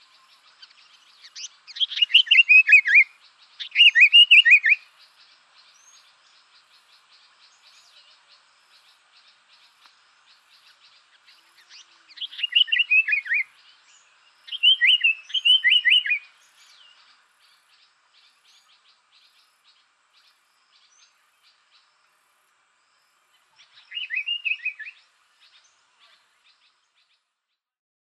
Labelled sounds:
African Paradise Flycatcher (Terpsiphone viridis)
- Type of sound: song